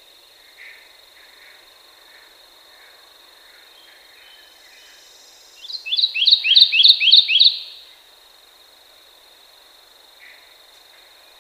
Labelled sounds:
Kentucky Warbler (Geothlypis formosa)
- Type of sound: song